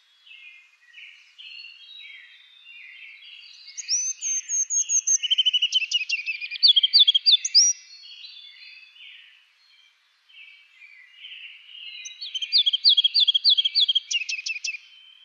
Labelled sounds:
Ruby-crowned Kinglet (Corthylio calendula)
- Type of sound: song